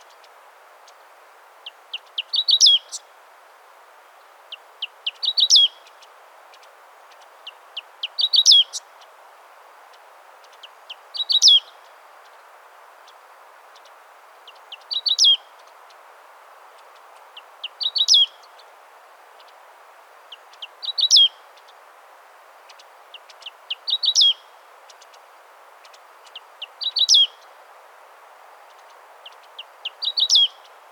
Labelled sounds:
Wedge-tailed Grass Finch (Emberizoides herbicola)
- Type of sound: song